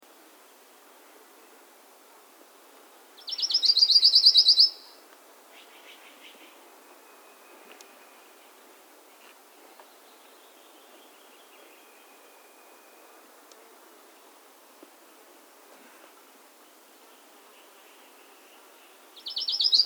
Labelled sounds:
Colima Warbler (Leiothlypis crissalis)
- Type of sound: song
- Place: Pinnacles Trail, Big Bend National Park, Brewster Co., Texas, United States
- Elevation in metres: 2200
- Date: 2019-05-19 09:06